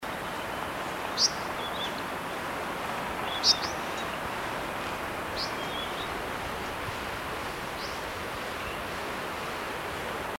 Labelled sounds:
Pale-footed Swallow (Orochelidon flavipes)
- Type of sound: flight call
- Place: Zamora-Chinchipe: camp on Ventanilla-Christopher Parson trail, Reserva Tapichalaca, Ecuador
- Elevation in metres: 2750
- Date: 2005-08-31 18:25
- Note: Dry call. Upper montane forest